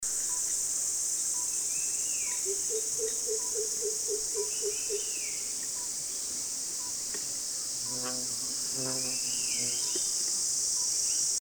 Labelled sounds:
Slaty-legged Crake (Rallina eurizonoides)
- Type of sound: call
- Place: Bhagwan Mahaveer Sanctuary And Mollem National Park (near Mollem), South Goa, Goa, India
- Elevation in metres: 130
- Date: 2014-05-07 06:30